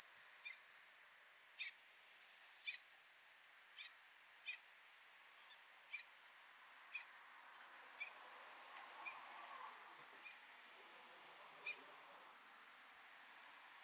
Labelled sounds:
Dolphin Gull (Leucophaeus scoresbii)
- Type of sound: flight call
- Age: adult
- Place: Punta Arenas, Magallanes, Magallanes y la Antártica Chilena, Chile
- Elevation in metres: 10
- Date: 2023-12-10 06:30